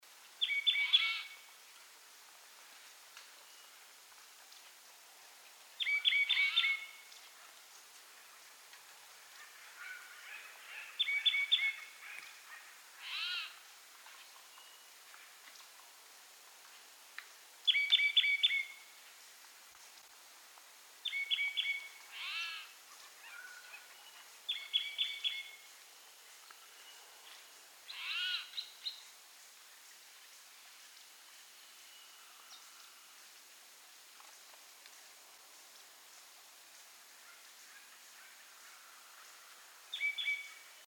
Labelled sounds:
Oak Titmouse (Baeolophus inornatus)
- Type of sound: song
- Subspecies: affabilis
- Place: Middle Peak, San Diego, California, United States
- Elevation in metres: 1600
- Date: 2000-04-16 08:10